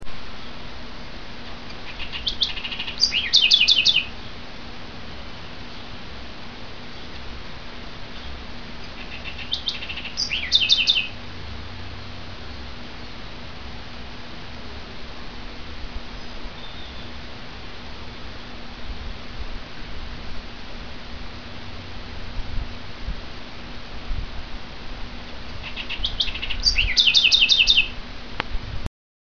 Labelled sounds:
House Wren (Troglodytes aedon)
- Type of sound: call
- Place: La Villa Bosco Monje, Departamento de Masaya, Nicaragua
- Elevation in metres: 260
- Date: 2011-04-22